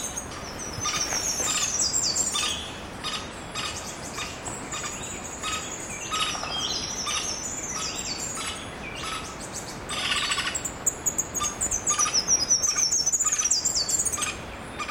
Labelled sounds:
Crimson-crested Woodpecker (Campephilus melanoleucos)
- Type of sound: call
- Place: Altamira Edo Barinas, Venezuela
- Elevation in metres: 750
- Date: 2009-01-05 06:30